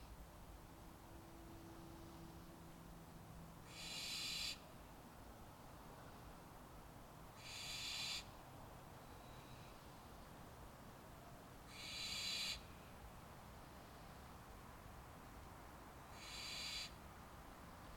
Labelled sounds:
Western Barn Owl (Tyto alba)